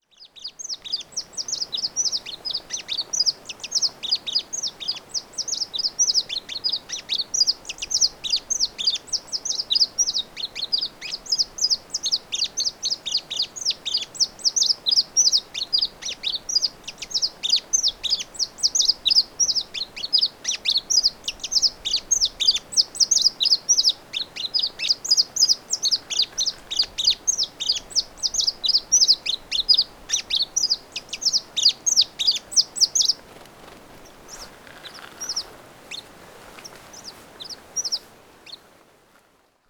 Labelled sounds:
Glossy Flowerpiercer (Diglossa lafresnayii)
- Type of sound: song
- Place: Cundinamarca, Guasca, Reserva Forestal Río Blanco, Finca Carpatos, Palacio, Colombia
- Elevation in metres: 3000
- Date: 2013-01-04 07:20
- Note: Reference: 1048